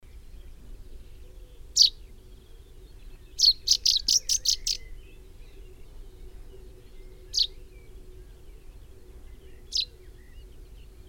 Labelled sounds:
Common Chaffinch (Fringilla coelebs)
- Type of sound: begging call
- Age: juvenile
- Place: Ryedale District (near Helperthorpe), North Yorkshire, England, United Kingdom
- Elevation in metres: 80
- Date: 2013-06-01 05:16
- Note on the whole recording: Fledgling chaffinch ... parabolic ... not filtered ... burst of 'simple' song ..?